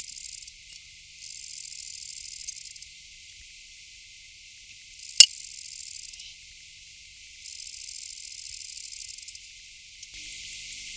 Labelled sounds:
Long-winged Conehead (Conocephalus fuscus)
- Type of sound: calling song
- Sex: male
- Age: adult
- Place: Pyrenaeen, San Hilario bei Arbucias, Spain
- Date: 1979-09-10
- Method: studio recording
- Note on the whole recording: Filename: codi7911.wav; tape no.: U14r; viele kurze Verse in Datei aneinandergehaengt